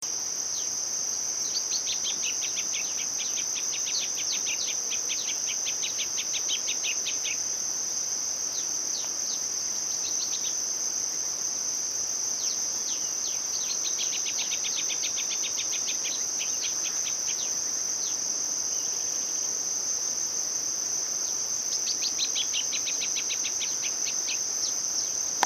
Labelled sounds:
Southern Yellowthroat (Geothlypis velata)
- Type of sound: call
- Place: Araranguá, Araranguá, Santa Catarina, Brazil
- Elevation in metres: 10
- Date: 2012-02-10 11:00